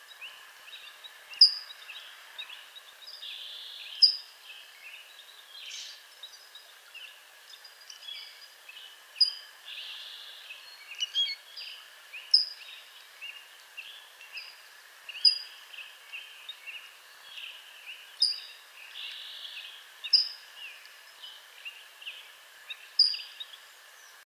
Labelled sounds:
California Towhee (Melozone crissalis)
- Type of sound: alarm call